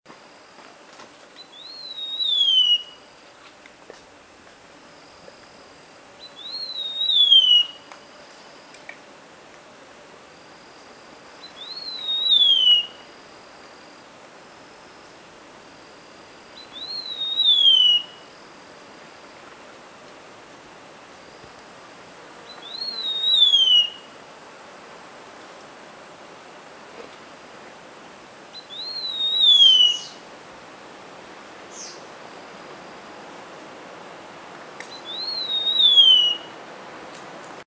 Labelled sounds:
Sunda Bush Warbler (Horornis vulcanius)
- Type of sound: song
- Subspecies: sepiarius
- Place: Beutong, Kabupaten Nagan Raya, Aceh, Indonesia
- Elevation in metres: 1950
- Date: 2018-07-12 15:30